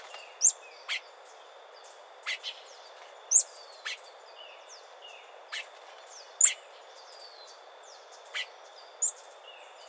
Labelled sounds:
Flame-rumped Tanager (Ramphocelus flammigerus)
- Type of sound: begging call, call
- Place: Otun Quimbaya, Pereira, Risaralda, Colombia
- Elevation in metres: 1900
- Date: 2018-11-11 16:30